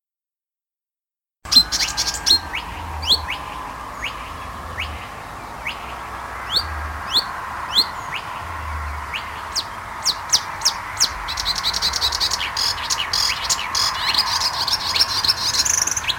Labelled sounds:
Marsh Warbler (Acrocephalus palustris)
- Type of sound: song